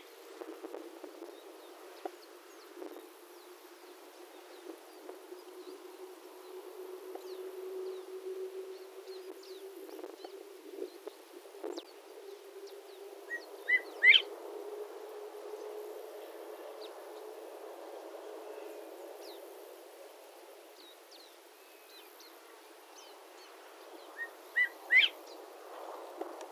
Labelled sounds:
Crested Bobwhite (Colinus cristatus)
- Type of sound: song